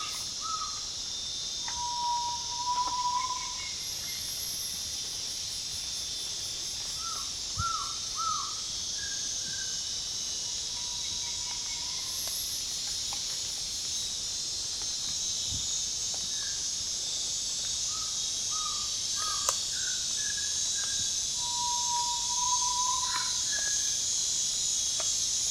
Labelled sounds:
Red-legged Tinamou (Crypturellus erythropus)
- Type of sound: song
- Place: Porto Grande, Porto Grande, Amapá, Brazil
- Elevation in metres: 90
- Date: 2016-03-16 07:30